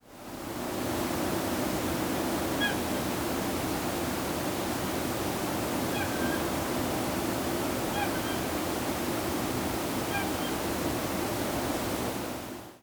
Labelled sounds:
Eurasian Coot (Fulica atra)
- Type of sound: nocturnal flight call
- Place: Santa Maria, Mato Santo Espírito(near Tavira), Tavira, Faro, Portugal
- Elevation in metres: 30
- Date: 2020-04-09 02:44
- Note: NFC - Nocturnal Flight Call Remote Station (records made during the night to detect nocturnal migrant birds) Recorder: Zoom H1n Windscreen: Zoom WSU-1 Editing: Audacity (High-pass filter 500Hz/6dB, sound normalized to -3dB)